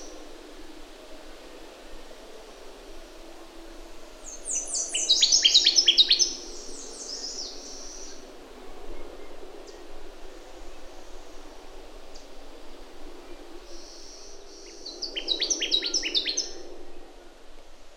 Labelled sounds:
Connecticut Warbler (Oporornis agilis)
- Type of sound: song